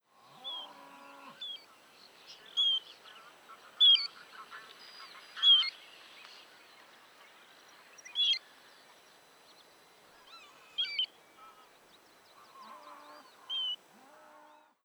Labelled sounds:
European Golden Plover (Pluvialis apricaria)
- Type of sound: flight call
- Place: Laheküla, Hiiumaa vald, Hiiu County, Estonia
- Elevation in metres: 0
- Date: 2022-06-04 06:30